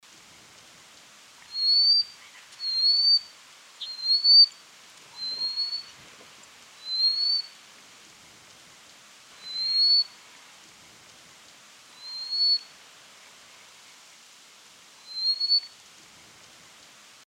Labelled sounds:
Cinnamon-breasted Warbler (Euryptila subcinnamomea)
- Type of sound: song
- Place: Skitterykloof, South Africa
- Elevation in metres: 550
- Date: 2019-10-22 09:01